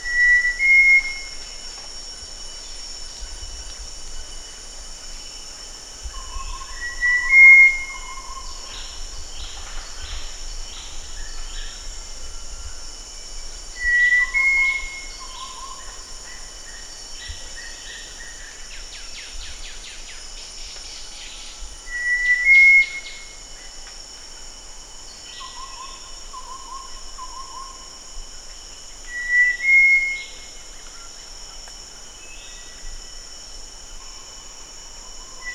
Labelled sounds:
Bornean Wren-Babbler (Ptilocichla leucogrammica)
- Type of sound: song